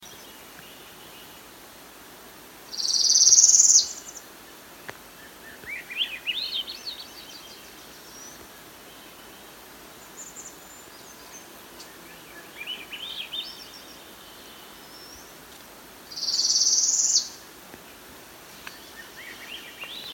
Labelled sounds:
Northern Parula (Setophaga americana)
- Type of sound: song
- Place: Tierra Del Mar, Tillamook County, Oregon, United States
- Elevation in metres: 10
- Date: 2022-06-27 08:30